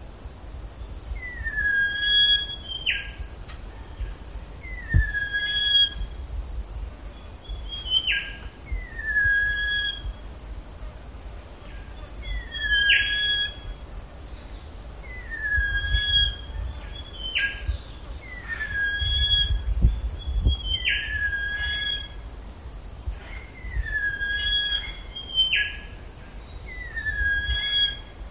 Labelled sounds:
Southern Shrikebill (Clytorhynchus pachycephaloides)
- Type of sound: song